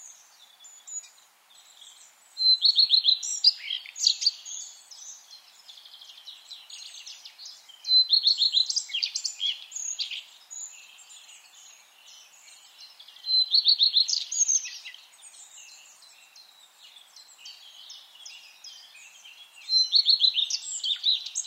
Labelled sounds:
Common Redstart (Phoenicurus phoenicurus)
- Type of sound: song